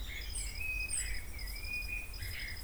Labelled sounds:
Rufous-browed Peppershrike (Cyclarhis gujanensis)
- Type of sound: song
- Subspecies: ochrocephala
- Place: Rio Bonito, Rio de Janeiro, Brazil
- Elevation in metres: 500
- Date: 2020-02-29 10:00